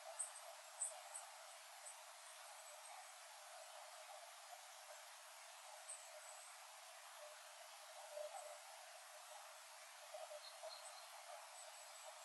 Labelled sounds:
Goldcrest (Regulus regulus)
- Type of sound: call